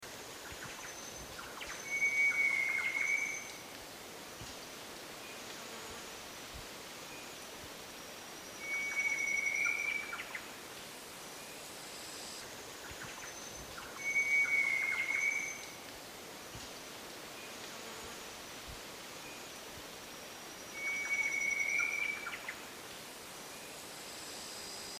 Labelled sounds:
Little Tinamou (Crypturellus soui)
- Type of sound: song
- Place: Linhares, Espirito Santo, Brazil
- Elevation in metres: 50
- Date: 2013-02-03 08:30